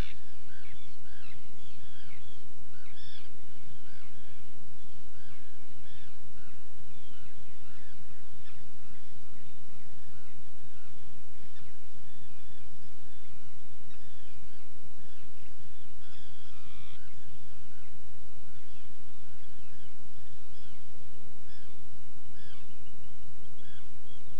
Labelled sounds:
Common Tern (Sterna hirundo)
- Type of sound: flight call